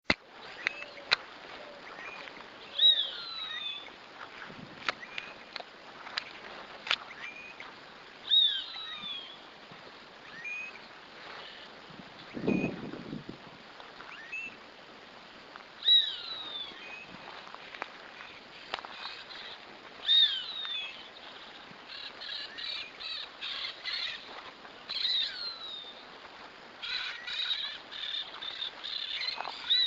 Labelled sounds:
Roadside Hawk (Rupornis magnirostris)
- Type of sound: call
- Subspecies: magniplumis
- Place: Birigui, Sao Paulo state, Brazil
- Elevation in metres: 390
- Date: 2006-12-27 17:40
- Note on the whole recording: Certainty: 90%